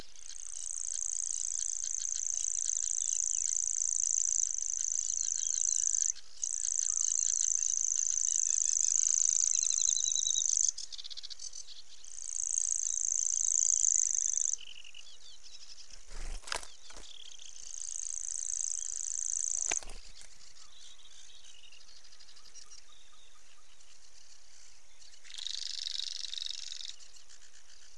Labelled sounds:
Common Grasshopper Warbler (Locustella naevia)
- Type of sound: song
- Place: Lawki Swamp, Biebrza NP, Gm. Trzcianne, moniecki, podlaskie, Poland
- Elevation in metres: 100
- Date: 2020-05-21 4:20
- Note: automatic recording - wing beats 0:15 and finally interesting call 0:25